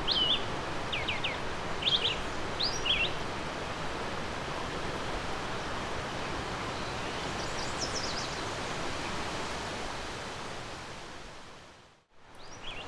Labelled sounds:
Red-eyed Vireo (Vireo olivaceus)
- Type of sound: song